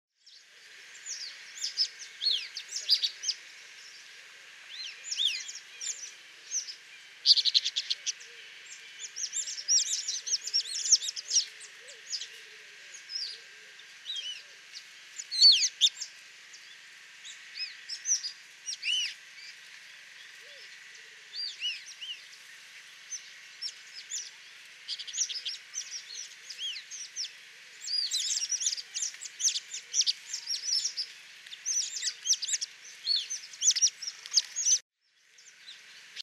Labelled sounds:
Speckled Mousebird (Colius striatus)